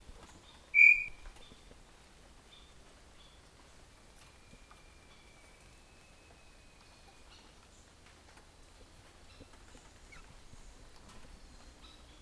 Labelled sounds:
Brown Tinamou (Crypturellus obsoletus)
- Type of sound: song
- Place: Paranapiacaba, Santo André, São Paulo State, Brazil
- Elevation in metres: 850
- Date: 2016-09-17 07:00